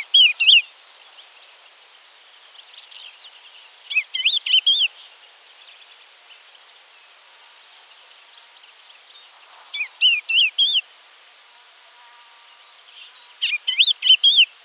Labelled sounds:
Thekla's Lark (Galerida theklae)